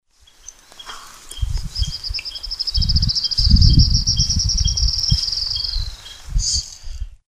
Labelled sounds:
Line-fronted Canastero (Asthenes urubambensis)
- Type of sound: song
- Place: Abra Malaga (Polylepis woodland), Peru
- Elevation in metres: 4000
- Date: 2011-11-12 6:00